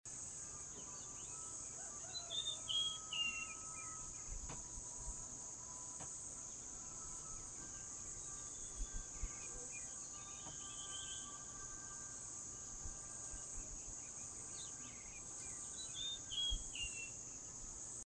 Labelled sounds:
Black-winged Cuckooshrike (Lalage melaschistos)
- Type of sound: call, song
- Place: Kechuperi, West Sikkim, Sikkim, India
- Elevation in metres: 1800
- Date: 2017-06-07 12:15